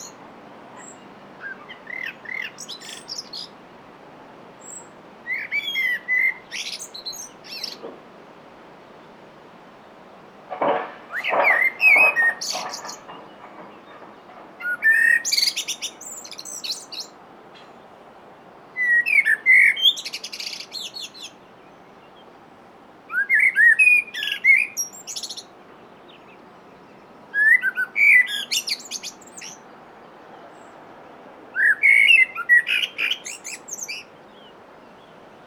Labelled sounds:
Common Blackbird (Turdus merula)
- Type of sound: song